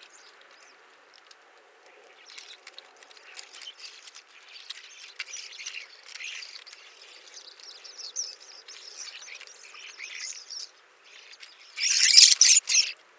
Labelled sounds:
Common Starling (Sturnus vulgaris)